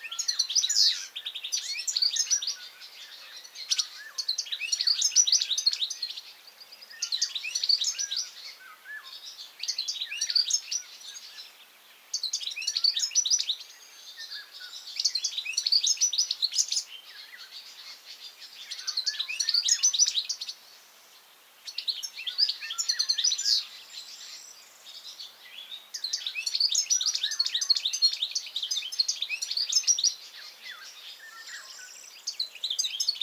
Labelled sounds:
European Goldfinch (Carduelis carduelis)
- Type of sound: song